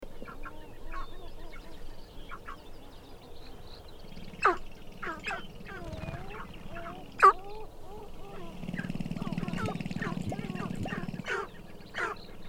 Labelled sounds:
Sharp-tailed Grouse (Tympanuchus phasianellus)
- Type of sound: drumming, song
- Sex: male
- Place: Trapper Mine, Moffat Co., Colorado, United States
- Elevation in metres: 1900
- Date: 2015-04-24 05:50